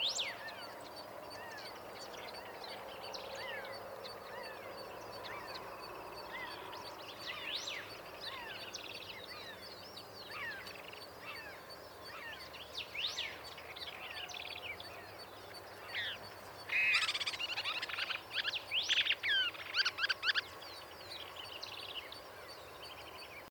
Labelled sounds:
Suiriri Flycatcher (Suiriri suiriri)